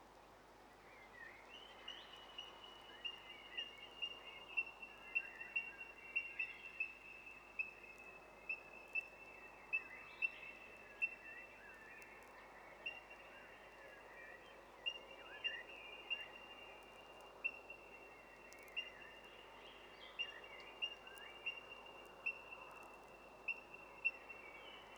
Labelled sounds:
Little Grebe (Tachybaptus ruficollis)
- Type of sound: flight call, nocturnal flight call, song
- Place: Nyköping Municipality, Södermanlands län, Sweden
- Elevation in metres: 30
- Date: 2020-07-13 02:55
- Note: Singing in flight